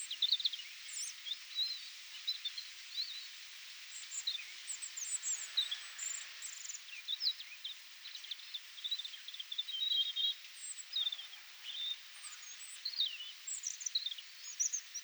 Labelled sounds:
European Robin (Erithacus rubecula)